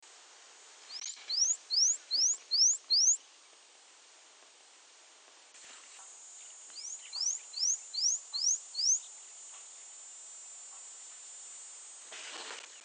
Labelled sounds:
Cape Penduline Tit (Anthoscopus minutus)
- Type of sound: song
- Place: Polokwane Game Reserve, Polokwane, Limpopo, South Africa
- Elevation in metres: 1300
- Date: 2019-10-29 09:20